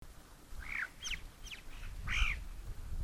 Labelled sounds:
Alpine Chough (Pyrrhocorax graculus)
- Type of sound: call
- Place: Brezovica, Šar planina Mts., Serbia
- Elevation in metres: 2200
- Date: 2016-06-30 10:30